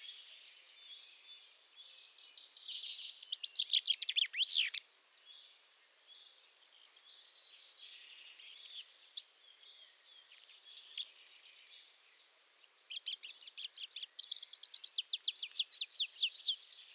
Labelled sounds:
Red-backed Shrike (Lanius collurio)